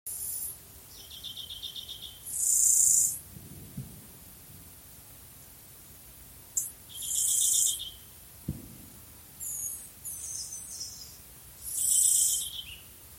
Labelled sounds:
Crescent-chested Warbler (Oreothlypis superciliosa)
- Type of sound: call
- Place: Parque Encuentro, San Cristóbal de las Casas, Chiapas, Mexico
- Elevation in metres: 2400
- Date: 2022-05-02 10:00